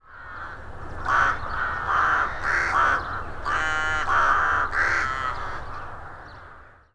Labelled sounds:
Rook (Corvus frugilegus)
- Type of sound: call
- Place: Astorga (near Villadangos del Paramo), León, Castilla y León, Spain
- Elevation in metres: 900
- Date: 2023-12-11 15:58